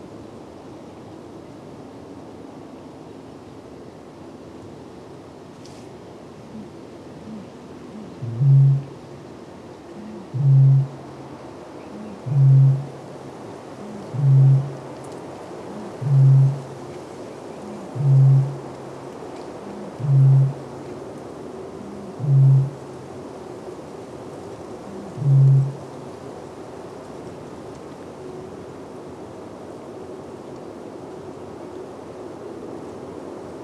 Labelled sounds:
Eurasian Bittern (Botaurus stellaris)
- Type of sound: song
- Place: Outines, Marne, Champagne-Ardenne, France
- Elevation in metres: 120
- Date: 1994-03-28
- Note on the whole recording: Lever du jour